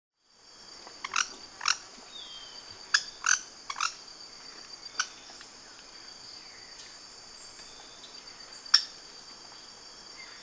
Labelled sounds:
Black-and-white Tody-Flycatcher (Poecilotriccus capitalis)
- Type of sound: call, song
- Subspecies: capitalis
- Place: Ecuador Wildsumaco, 5km NW Guagua Sumaco, Napo, Ecuador
- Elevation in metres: 1450
- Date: 2011-02-24 9:20